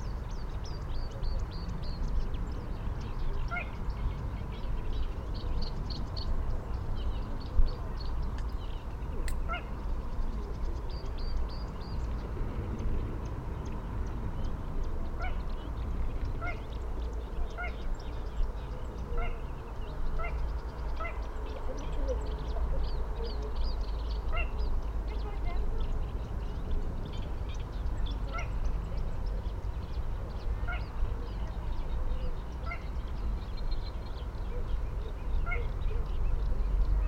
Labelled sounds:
Little Crake (Zapornia parva)
- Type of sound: song